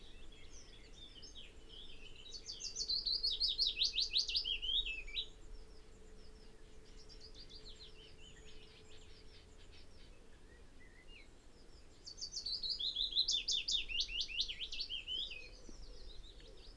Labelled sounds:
Willow Warbler (Phylloscopus trochilus)
- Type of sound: song
- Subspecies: trochilus
- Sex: male
- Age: adult
- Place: Ryedale District (near West Lutton), North Yorkshire, England, United Kingdom
- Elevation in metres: 90
- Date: 0202-05-07 07:31